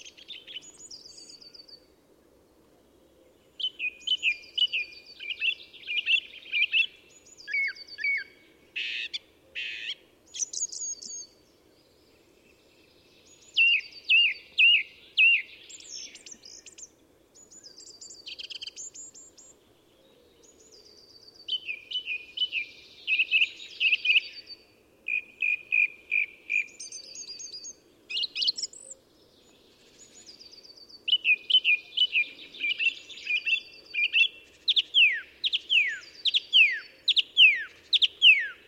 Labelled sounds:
Song Thrush (Turdus philomelos)
- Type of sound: song